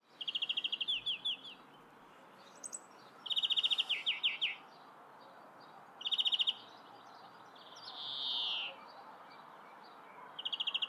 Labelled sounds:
European Greenfinch (Chloris chloris)
- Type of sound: song
- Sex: male
- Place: Kudowa-Zdrój, Powiat kłodzki, Województwo dolnośląskie, Poland
- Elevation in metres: 380
- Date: 2023-04-22 08:15